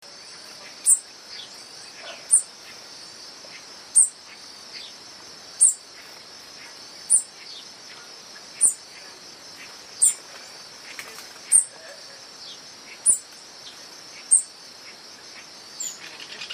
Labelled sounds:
Bananaquit (Coereba flaveola)
- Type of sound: call
- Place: Turvo, Santa Catarina, Brazil
- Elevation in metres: 30
- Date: 2011-07-23 08:00